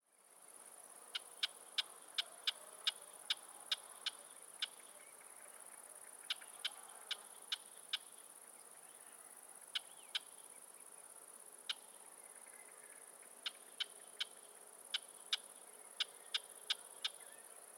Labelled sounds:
Red-backed Shrike (Lanius collurio)
- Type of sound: alarm call
- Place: Głogów, Lower Silesian Voivodeship, Poland
- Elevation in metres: 130
- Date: 2023-07-15 20:30